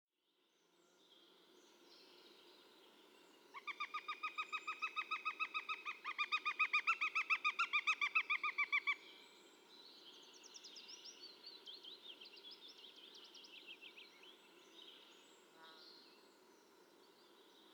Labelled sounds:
Northern Goshawk (Accipiter gentilis)
- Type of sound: call
- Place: Sätra, Undenäs, Västergötland, Sweden
- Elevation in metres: 110
- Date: 2016-06-25 00:00
- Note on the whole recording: Recorded at nest with deployed microphone Telinga PRO 6. The recording was made at the same time with XC347572 - XC347578